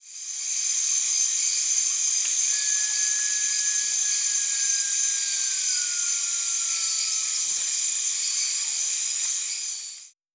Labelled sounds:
White-winged Potoo (Nyctibius leucopterus)
- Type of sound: song
- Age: adult
- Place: Fredberg logging road, Sipaliwini, Suriname
- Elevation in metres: 90
- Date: 2023-02-28 21:30